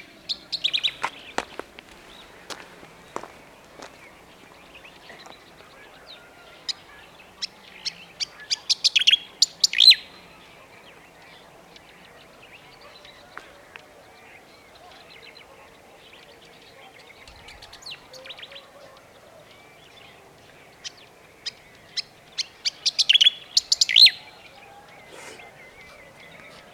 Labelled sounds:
Striated Grassbird (Megalurus palustris)
- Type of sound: call
- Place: Ningthoukhong, near Loktak Lake, India
- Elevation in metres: 800
- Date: 2024-02-20 05:30
- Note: Recorded near Loktak Wetland